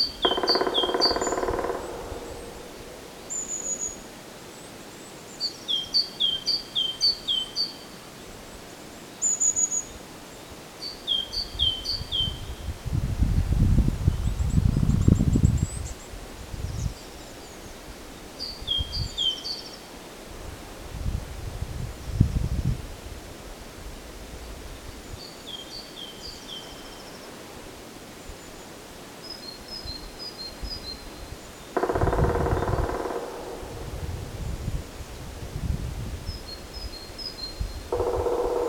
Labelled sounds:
Black Woodpecker (Dryocopus martius)